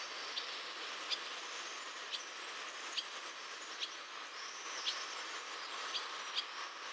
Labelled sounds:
Barn Swallow (Hirundo rustica)
- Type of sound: call
- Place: Casa Vilanova i la Geltrú, Catalunya, Spain
- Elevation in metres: 20
- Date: 2021-05-16 06:29